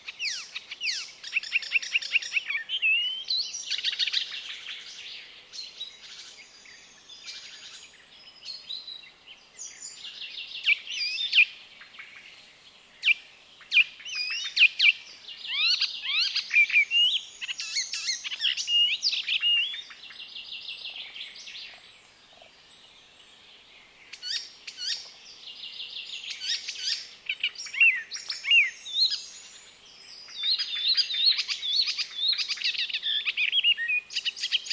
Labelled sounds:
Icterine Warbler (Hippolais icterina)
- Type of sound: song